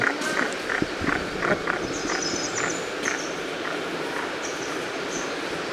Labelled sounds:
Common Merganser (Mergus merganser)
- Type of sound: flight call
- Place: Road to Teplie Ozera, Irkutsk Oblast, Russian Federation
- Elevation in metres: 480
- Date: 2019-06-20 05:00